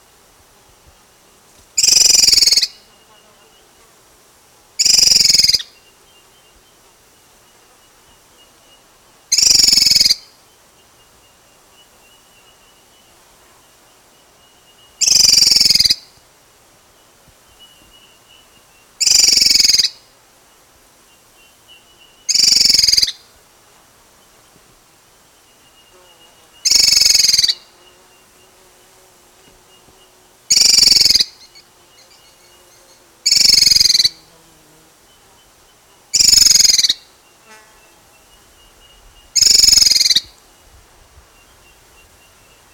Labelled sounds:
Brown-rumped Tapaculo (Scytalopus latebricola)
- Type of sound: call